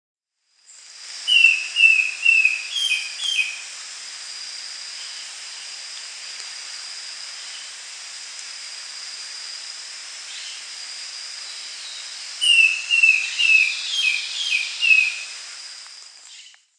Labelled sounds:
Blue-lored Antbird (Percnostola immaculata)
- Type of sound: song
- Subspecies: concepcion
- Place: Cali, Valle del Cauca, Colombia
- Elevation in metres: 1600
- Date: 2021-01-07 08:30